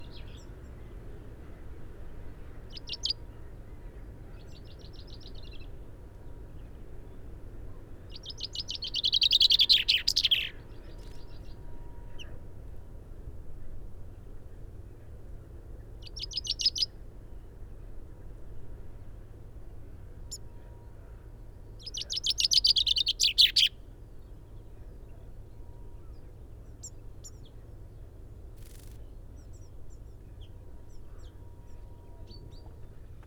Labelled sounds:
Common Chaffinch (Fringilla coelebs)
- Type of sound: call, song
- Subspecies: coelebs
- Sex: male
- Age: adult
- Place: Ryedale District, (near Helperthorpe), North Yorkshire, England, United Kingdom
- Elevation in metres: 80
- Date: 2020-02-19 07:31
- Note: Chaffinch song ... call ... parabolic ... not filtered ... background noise